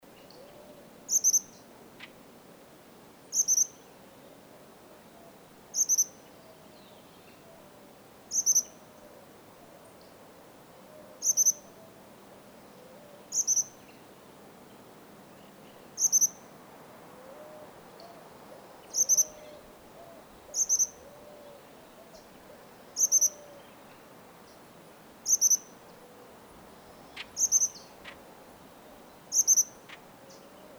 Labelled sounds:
Tropical Kingbird (Tyrannus melancholicus)
- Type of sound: song
- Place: Vivero de Miramar, Miramar, Buenos Aires, Argentina
- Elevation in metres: 2
- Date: 2010-01-28